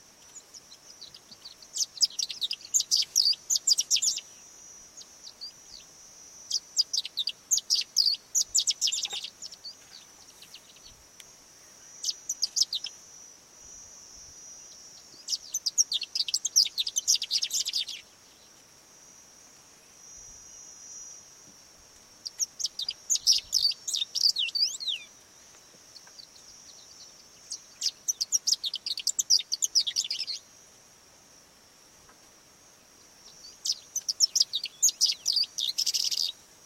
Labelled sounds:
Fawn-colored Lark (Calendulauda africanoides)
- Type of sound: song
- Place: Kgalagadi South, Kgalagadi District, Botswana
- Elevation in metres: 1000
- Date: 2017-12-17 11:00
- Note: Bird recorded and videoed singing from a shrub in the Kalahari desert